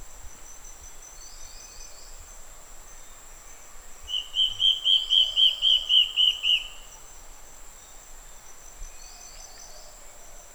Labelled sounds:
Black-faced Antbird (Myrmoborus myotherinus)
- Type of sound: song